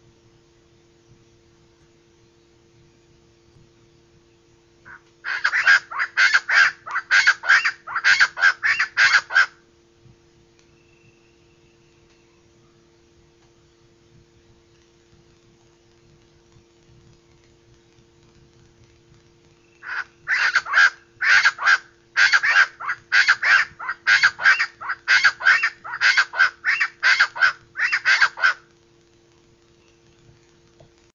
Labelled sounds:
Buff-browed Chachalaca (Ortalis superciliaris)
- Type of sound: song